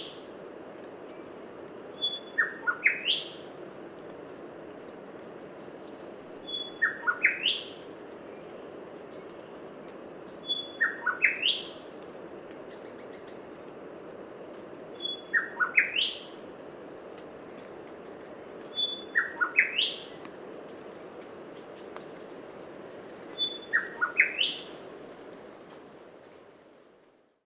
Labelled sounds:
Fiji Whistler (Pachycephala vitiensis)
- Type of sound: song